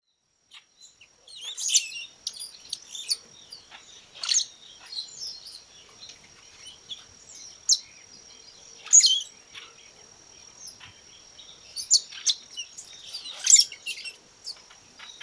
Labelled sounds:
Screaming Cowbird (Molothrus rufoaxillaris)
- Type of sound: call, song
- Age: juvenile
- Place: Pelotas, Rio Grande do Sul, Brazil
- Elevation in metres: 10
- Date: 2016-05-27 16:30
- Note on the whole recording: several individuals